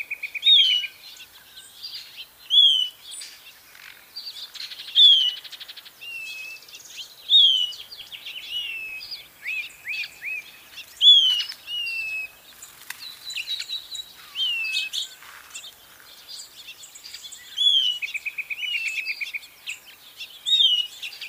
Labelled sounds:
Say's Phoebe (Sayornis saya)